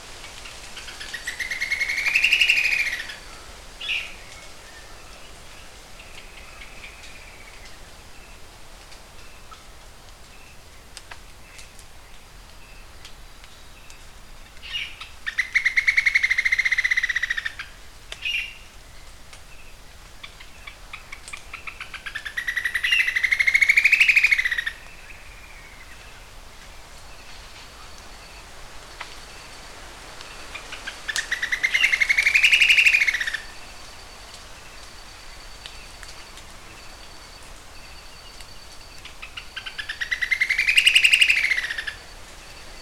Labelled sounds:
Great Xenops (Megaxenops parnaguae)
- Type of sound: song